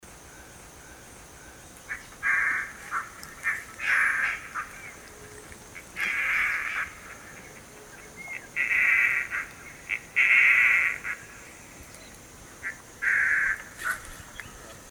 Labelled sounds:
Mato Grosso Antbird (Cercomacra melanaria)
- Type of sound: song
- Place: Pousada Rio Clarinho, Brazil
- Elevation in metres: 120
- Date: 2018-09-26 17:00